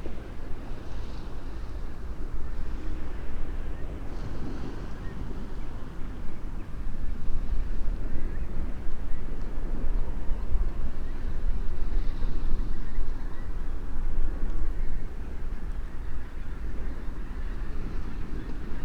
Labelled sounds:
Pink-footed Goose (Anser brachyrhynchus)
- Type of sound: call, flight call
- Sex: female, male
- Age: adult
- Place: Budle Bay, Northumberland, England, United Kingdom
- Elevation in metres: 0
- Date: 2019-11-02 07:40
- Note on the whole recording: Pink-footed geese call soundscape ... not filtered ... SASS ... background noise ... birds leaving roost